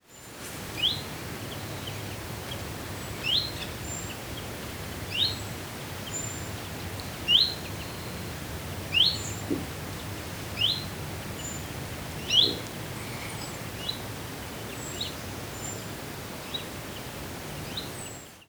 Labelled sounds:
Common Chiffchaff (Phylloscopus collybita)
- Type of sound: call
- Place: Santo Estêvão, Tavira, Faro, Portugal
- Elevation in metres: 10
- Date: 2022-10-25 17:49